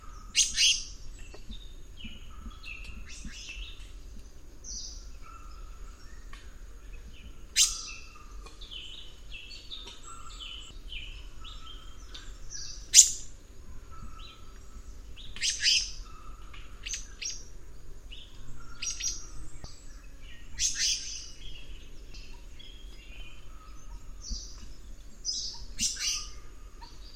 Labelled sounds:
Black-naped Monarch (Hypothymis azurea)
- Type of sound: call
- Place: Khotigao, Uttara Kannada, Goa, India
- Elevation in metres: 110
- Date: 2009-03-09 06:30